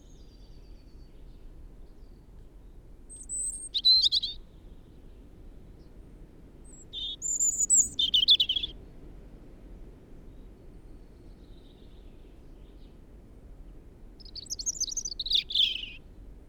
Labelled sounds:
European Robin (Erithacus rubecula)
- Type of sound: song